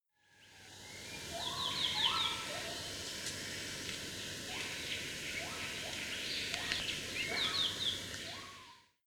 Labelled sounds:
Great Iora (Aegithina lafresnayei)
- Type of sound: song
- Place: Khlong Suan, Khlong Saeng Wildlife Sanctuary, Suratthani Province, Thailand
- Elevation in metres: 110
- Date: 2016-03-03 08:23
- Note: Only 75% sure of ID. Not seen. Similar songs throughout 10-min point count